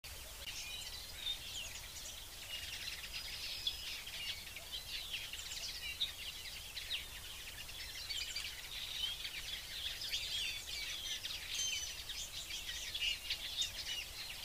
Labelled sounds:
Common Linnet (Linaria cannabina)
- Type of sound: call, flight call, song
- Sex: female, male
- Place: arroyo algarbe, hinojos, huelva, andalucía, Spain
- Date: 2016-01-14
- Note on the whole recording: Parte 8 de 9. Como este arroyo posee árboles en medio de un intrincado zarzal allí los pardillos se sienten seguros para socializar, descansar y acudir por la noche a dormir. Este songscape de pardillo representa la actividad de estas aves allí a lo largo de la tarde, y a pesar de que se escuchan otras muchas especies el pardillo siempre está presente en mayor o menor medida. En general la zona es un cauce de arroyo casi seco, a penas con algunos charcos por la poca precipitación que ha habido este otoño, rodeado de todo un mosaico de ecosistemas. En parte de las orillas persiste lo que sería la vegetación natural, que serían grandes álamos, tarajales y carrizos, pero los agricultores han mondado gran parte de la estructura vegetal del cauce. Más allá se alternan pinares, restos de alcornocales, eriales, algún viñedo y cercados para ganado. El tramo en el que está hecha la grabación conserva un tipido zarzal alternado con carrizales y algunos álamos dentro de esa maraña vegetal. Además concserva algo de corriente y dado que tuvo agua en lo peor del verano estuvo actuando de bebedero